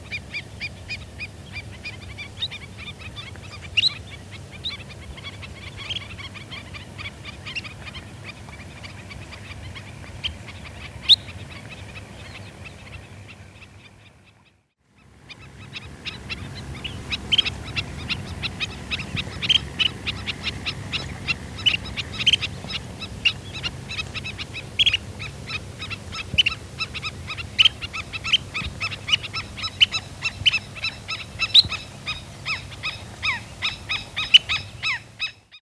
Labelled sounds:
Wilson's Plover (Charadrius wilsonia)
- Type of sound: call